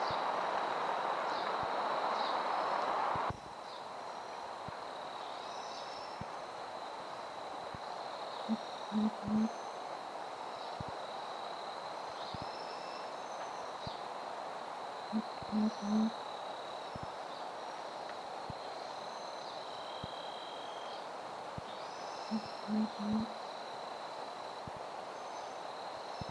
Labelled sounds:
Dark-backed Imperial Pigeon (Ducula lacernulata)
- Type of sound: song